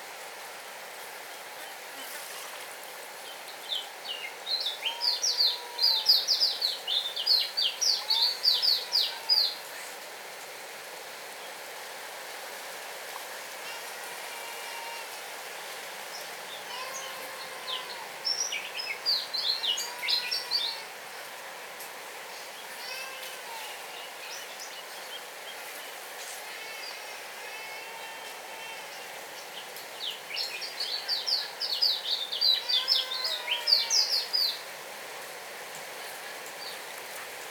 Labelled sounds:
Vanuatu White-eye (Zosterops flavifrons)
- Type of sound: song